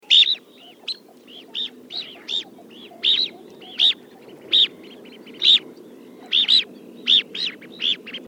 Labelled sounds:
Red Phalarope (Phalaropus fulicarius)
- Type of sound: flight call
- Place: Utqiagvik, North Slope, Barrow, Alaska, United States
- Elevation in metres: 10
- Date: 2018-06-08 14:00
- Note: Also common call in flight, usually together with "wit" call